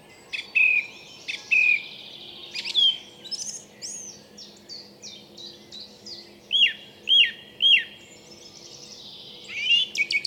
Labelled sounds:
Song Thrush (Turdus philomelos)
- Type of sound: song